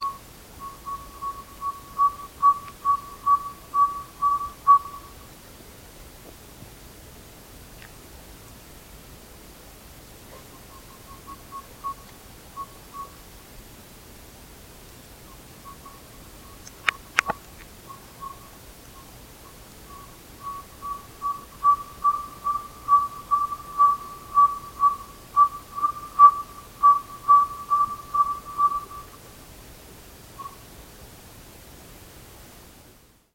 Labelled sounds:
Northern Saw-whet Owl (Aegolius acadicus)
- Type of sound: song
- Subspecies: acadicus
- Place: Beaver Mountain, Cache County, Utah, United States
- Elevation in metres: 2200
- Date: 2010-05-16 21:25
- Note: Response to broadcast